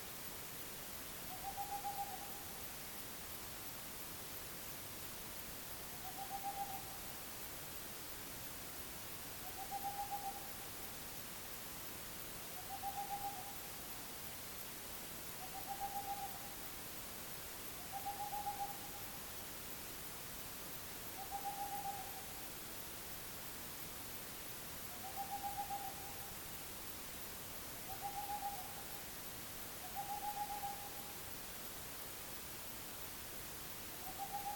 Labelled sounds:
Boreal Owl (Aegolius funereus)